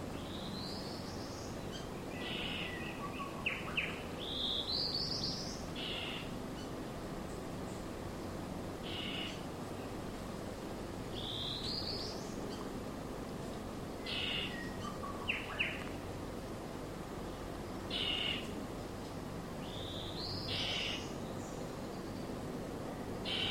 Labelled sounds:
Varied Triller (Lalage leucomela)
- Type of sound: call